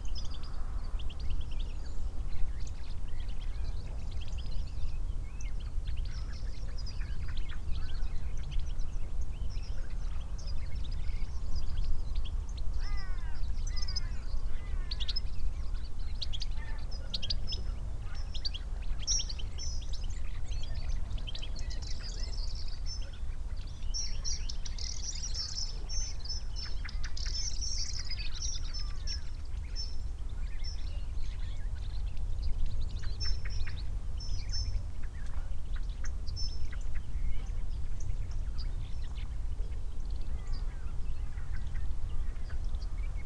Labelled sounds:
Common Blackbird (Turdus merula)